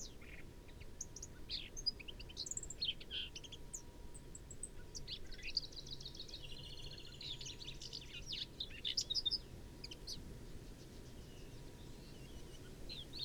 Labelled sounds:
Common Whitethroat (Curruca communis)
- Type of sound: song